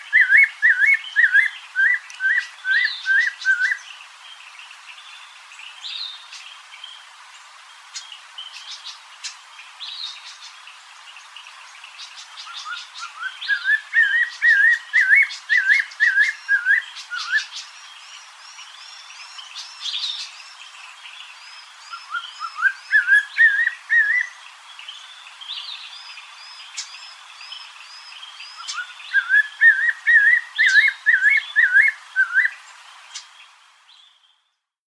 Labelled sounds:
Red-capped Robin-Chat (Cossypha natalensis)
- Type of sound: song
- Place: Port Alfred, Eastern Cape, South Africa
- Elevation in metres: 0
- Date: 2016-05-05 10:02
- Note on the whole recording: Imitating Crowned Eagle